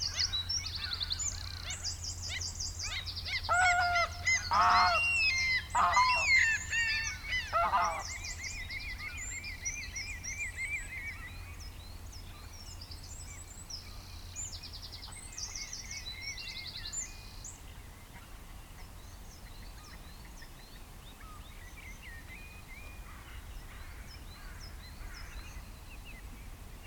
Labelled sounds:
Greylag Goose (Anser anser)
- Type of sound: call